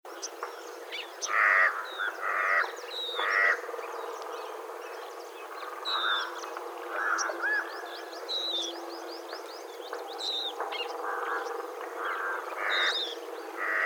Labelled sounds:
Indian Jungle Crow (Corvus culminatus)
- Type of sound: call
- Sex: male
- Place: gir national park gujarat india, India
- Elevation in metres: 160
- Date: 2013-01-28 06:30